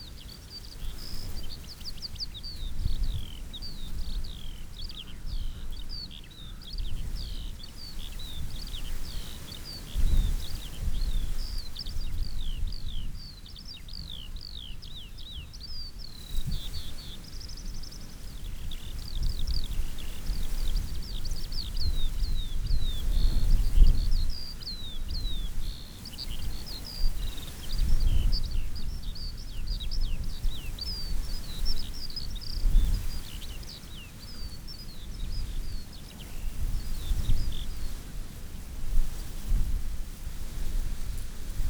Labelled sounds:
Eurasian Skylark (Alauda arvensis)
- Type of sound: song